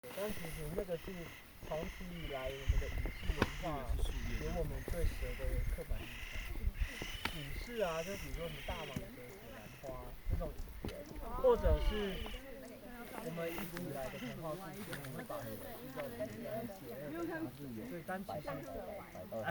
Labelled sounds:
Spotted Nutcracker (Nucifraga caryocatactes)
- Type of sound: call
- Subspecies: owstoni
- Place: Mt. Linzhi, Nantou County, Taiwan
- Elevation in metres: 2800
- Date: 2020-12-08 10:49